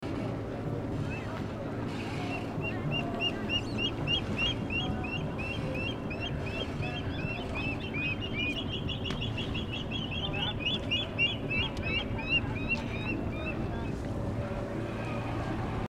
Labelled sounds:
Senegal Thick-knee (Burhinus senegalensis)
- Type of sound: song
- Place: Sheyakhah Oula, Aswan 1, Aswan Governorate, Egypt
- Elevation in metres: 90
- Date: 2022-01-20 17:00